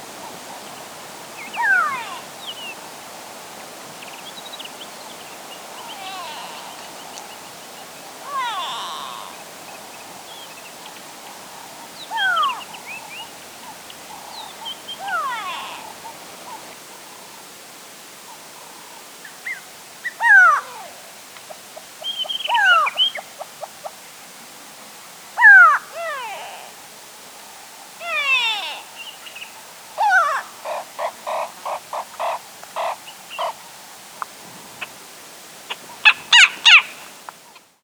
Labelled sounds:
Grey Go-away-bird (Crinifer concolor)
- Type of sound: call